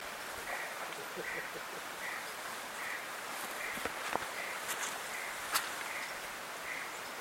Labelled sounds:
Tawny-breasted Tinamou (Nothocercus julius)
- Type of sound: song
- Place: Bosque Protegido Huashapamba, Loja, Ecuador
- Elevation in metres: 2900
- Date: 2016-01-12 17:00
- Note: In tall temperate forest just above a clearing